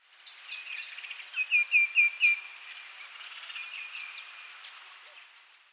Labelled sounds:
Common Greenshank (Tringa nebularia)
- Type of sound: flight call
- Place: Simal, Fatick, Senegal
- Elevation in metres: 5
- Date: 2020-01-18 18:30